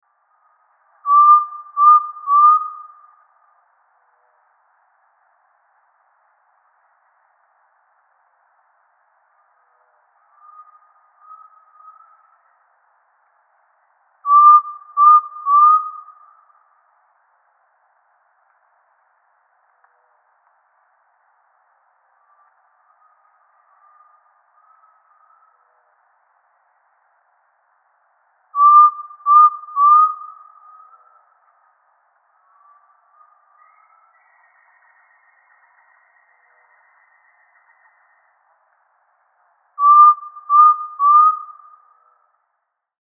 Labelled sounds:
Undulated Tinamou (Crypturellus undulatus)
- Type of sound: song
- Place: Explorer's Inn, Tambopata, Peru
- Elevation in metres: 100
- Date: 2007-02-26 09:00
- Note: Very interesting counter singing between multiple individuals